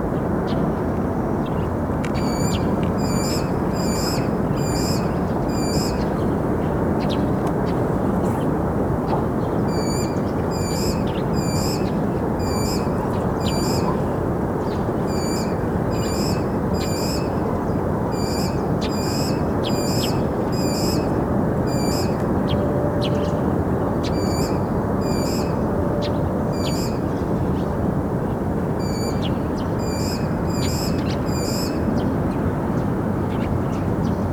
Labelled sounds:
Amur Falcon (Falco amurensis)
- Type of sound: call